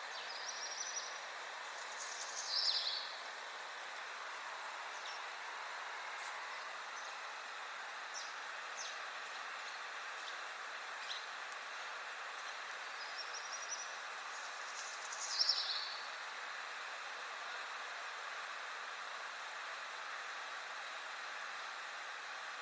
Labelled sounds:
Black Redstart (Phoenicurus ochruros)
- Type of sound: song
- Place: Praia de Vila Praia de Âncora, Caminha, Viana do Castelo, Portugal
- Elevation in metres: 0
- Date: 2021-03-06 11:12